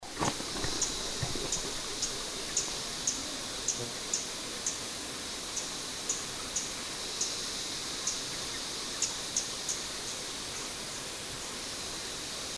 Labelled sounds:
Nilgiri Flowerpecker (Dicaeum concolor)
- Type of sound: call
- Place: Sancordem VP (near Aglote), South Goa, Goa, India
- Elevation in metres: 70
- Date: 2014-05-09 09:30